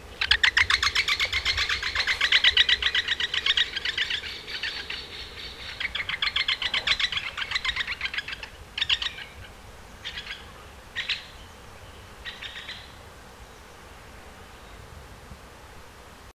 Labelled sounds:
Middle Spotted Woodpecker (Dendrocoptes medius)